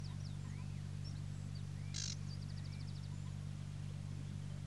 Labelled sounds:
Sedge Warbler (Acrocephalus schoenobaenus)
- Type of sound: call
- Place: Derrynafinnia, County Cork, Ireland
- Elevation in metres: 0
- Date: 2022-05-27 07:30